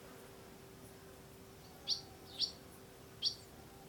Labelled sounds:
Barn Swallow (Hirundo rustica)
- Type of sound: call
- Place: Gmina Krzemieniewo (near Bojanice), leszczyński, Wielkopolskie, Poland
- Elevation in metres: 100
- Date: 2022-07-21 18:40